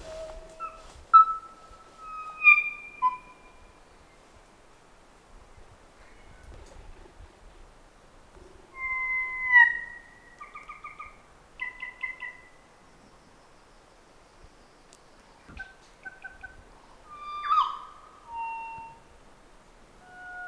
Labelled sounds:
North Island Kokako (Callaeas wilsoni)